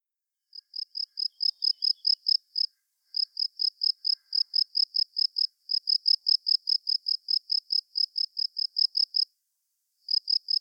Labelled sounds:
Field Cricket (Gryllus campestris)
- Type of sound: song
- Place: East Hampshire District (near Bordon), Hampshire, England, United Kingdom
- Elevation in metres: 80
- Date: 2016-06-05 17:00